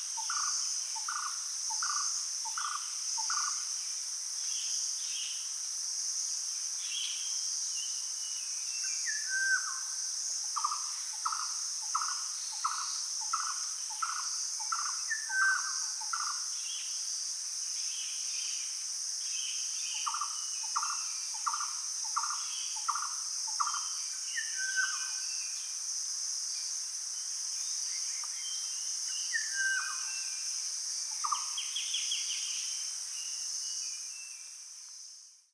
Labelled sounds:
Slender-billed Oriole (Oriolus tenuirostris)
- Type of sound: song